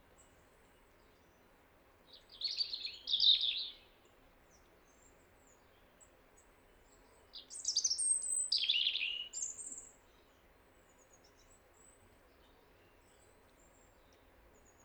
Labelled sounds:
European Robin (Erithacus rubecula)
- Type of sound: song